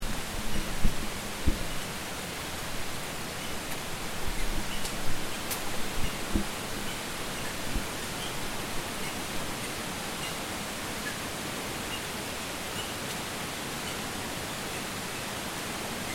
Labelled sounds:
Red-bellied Grackle (Hypopyrrhus pyrohypogaster)
- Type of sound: call
- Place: La Estrella, Antioquia, Colombia
- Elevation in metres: 2100
- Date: 2017-07-04 16:00
- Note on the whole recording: Same group as XC465697 but the previous day. In this case they were also near the stream, but expended more time foraging actively on the upperstory looking for arthropods. Recording distance was 20 meters